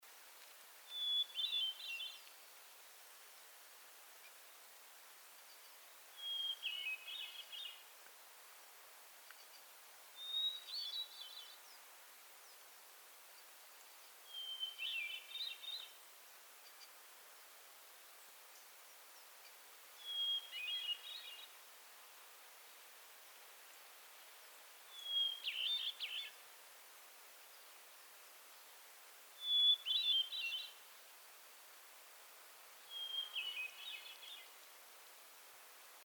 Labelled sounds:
Hermit Thrush (Catharus guttatus)
- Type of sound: song
- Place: Observatorio area, Sierra San Pedro Martir, Baja California, Mexico
- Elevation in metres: 2600
- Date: 2001-06-15
- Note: individual No 2, one of two cuts